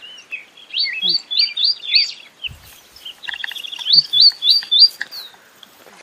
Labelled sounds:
Masked Gnatcatcher (Polioptila dumicola)
- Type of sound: song
- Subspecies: dumicola
- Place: Parque Estadual do Esphinillo Barra do Quaraí, Brazil
- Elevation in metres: 70
- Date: 2021-11-03 8:28